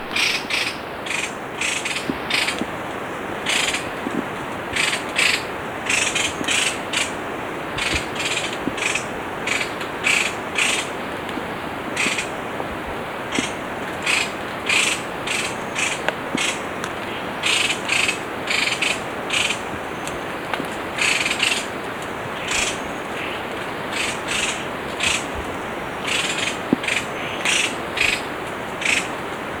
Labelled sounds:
White-bibbed Babbler (Stachyris thoracica)
- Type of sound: call
- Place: Gunung Gede National Park, Java, Indonesia
- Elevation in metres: 1550
- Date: 1996-04-06